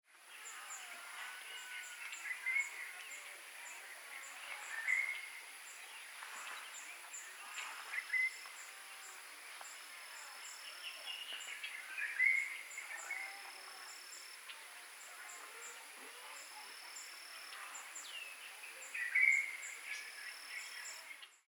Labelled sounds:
Slender-billed Greenbul (Stelgidillas gracilirostris)
- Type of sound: song
- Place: Ndego Gate, Bwindi Impenetrable Forest, Uganda
- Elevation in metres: 2300
- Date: 2015-02-25 12:19